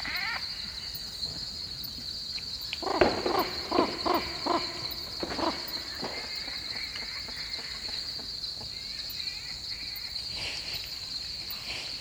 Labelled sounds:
Raja Shelduck (Radjah radjah)
- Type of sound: call